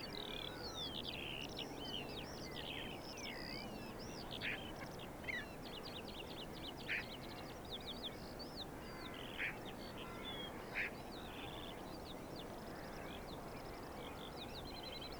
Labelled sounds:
Gadwall (Mareca strepera)
- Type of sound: call